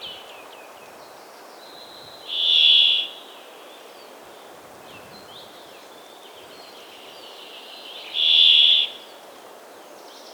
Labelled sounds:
Brambling (Fringilla montifringilla)
- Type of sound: song